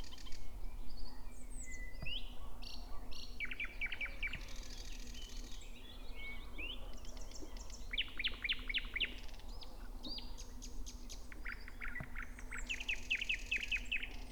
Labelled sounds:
Thrush Nightingale (Luscinia luscinia)
- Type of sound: song